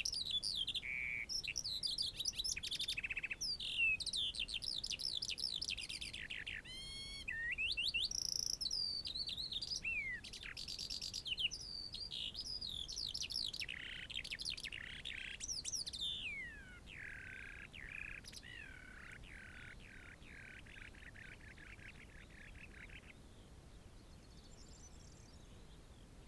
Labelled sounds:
Eurasian Skylark (Alauda arvensis)
- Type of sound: song